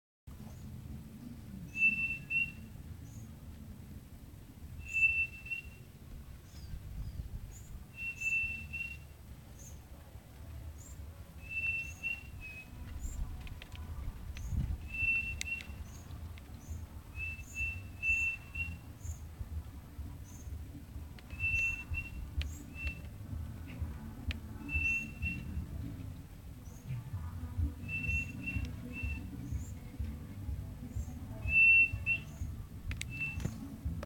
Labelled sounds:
White-bellied Nothura (Nothura boraquira)
- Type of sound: song
- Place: Gravado no Olho Dagua Mago-Pão de Açúcar-Alagoas-Brasil, Brazil
- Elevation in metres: 500
- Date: 2012-06-10 08:19
- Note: codorniz. Tinham várias cantando